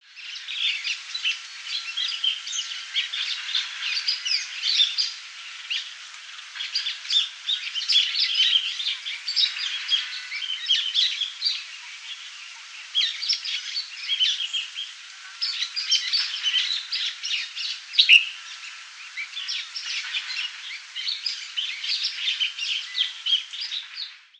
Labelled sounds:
Black Bulbul (Hypsipetes leucocephalus)
- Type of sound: call
- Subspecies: leucocephalus
- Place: Shunde, Foshan, China
- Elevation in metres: 0
- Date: 2019-12-21 10:30